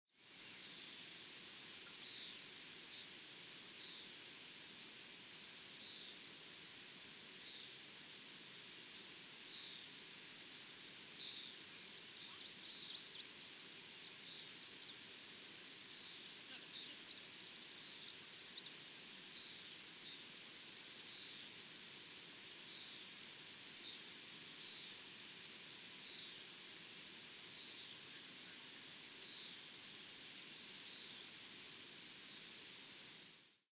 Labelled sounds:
Olive-backed Pipit (Anthus hodgsoni)